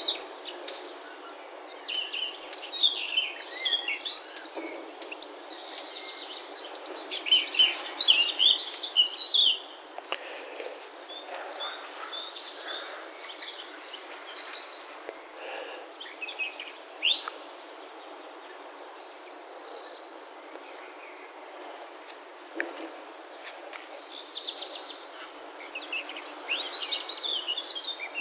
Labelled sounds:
Black Redstart (Phoenicurus ochruros)
- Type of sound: song